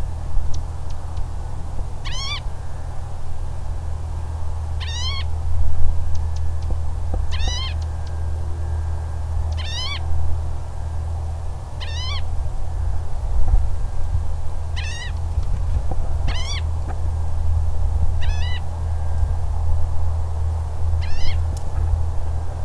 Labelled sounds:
Green-tailed Towhee (Pipilo chlorurus)
- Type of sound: call